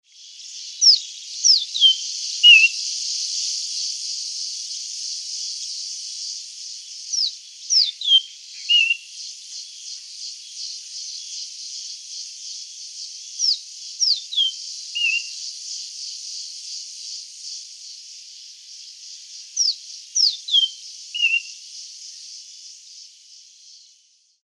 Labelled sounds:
Fawn-breasted Wren (Cantorchilus guarayanus)
- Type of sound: song
- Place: Kamba aka, Alto Paraguay, Paraguay
- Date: 2003-01-11